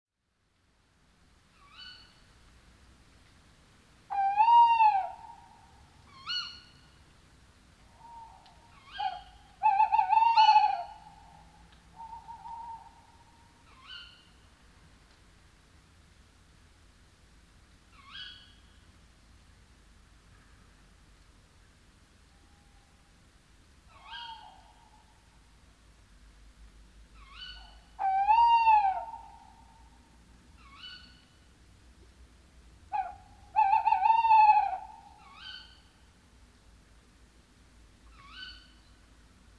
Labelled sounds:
Tawny Owl (Strix aluco)
- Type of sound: call, song
- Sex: female, male
- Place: West Dorset District, Dorset, England, United Kingdom
- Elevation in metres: 190
- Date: 1999-06-16 21:30
- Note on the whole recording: This recording was made during the summer of 1999 when adult birds of both sexes were calling. There are two males and a female who is also hooting with a more rasping call than the male which terminates in a shriek as the birds approach each other. I've never heard such a concentrated period of calling in this species before nor since